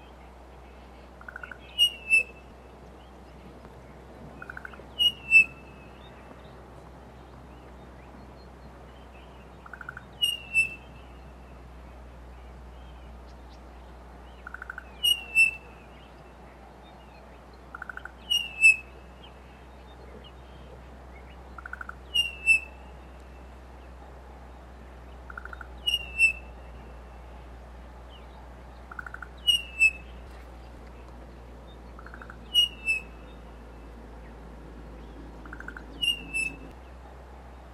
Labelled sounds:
Bokmakierie (Telophorus zeylonus)
- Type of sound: call